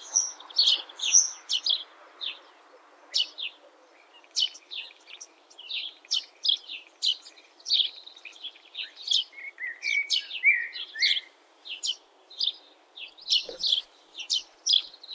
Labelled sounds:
Common Starling (Sturnus vulgaris)
- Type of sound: song